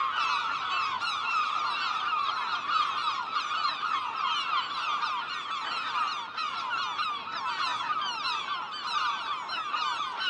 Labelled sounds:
European Herring Gull (Larus argentatus)
- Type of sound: call